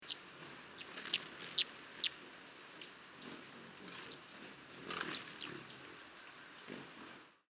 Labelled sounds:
Snowy-bellied Hummingbird (Saucerottia edward)
- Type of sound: call
- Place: Cerro Azul area, Panama
- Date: 2015-02-23 9:00